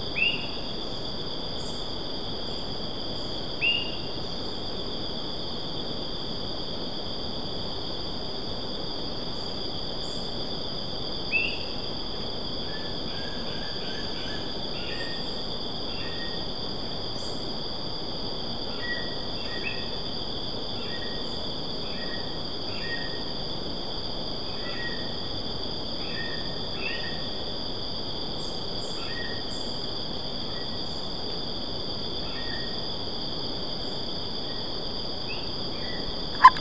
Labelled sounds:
Swainson's Thrush (Catharus ustulatus)
- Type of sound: call